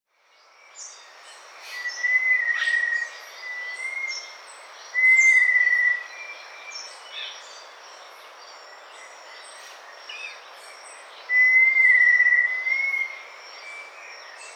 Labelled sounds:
Little Tinamou (Crypturellus soui)
- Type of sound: song
- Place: Camino al bosque La Llorona, Vereda Tabloncito, Tamara, Casanare, Colombia
- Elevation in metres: 580
- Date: 2015-03-20 06:00